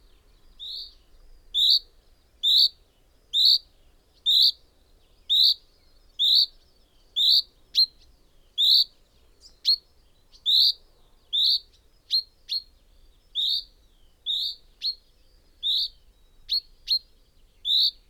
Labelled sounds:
Common Chaffinch (Fringilla coelebs)
- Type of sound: call
- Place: Ryedale District (near West Lutton), North Yorkshire, England, United Kingdom
- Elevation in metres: 100
- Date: 2014-06-22 07:20
- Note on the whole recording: Chaffinch calls ... not filtered ... parabolic